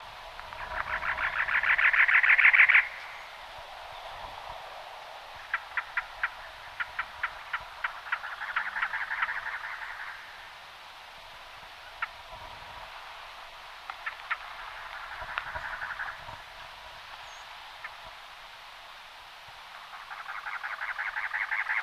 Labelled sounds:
Cactus Wren (Campylorhynchus brunneicapillus)
- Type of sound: song
- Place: Saguaro National Park, AZ, United States
- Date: 2007-02-15 17:05
- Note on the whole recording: ID certainty 100%. (Archiv. tape 500 side A track 145 seq. A)